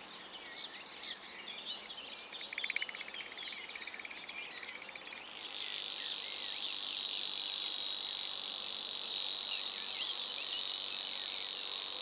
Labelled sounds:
Savi's Warbler (Locustella luscinioides)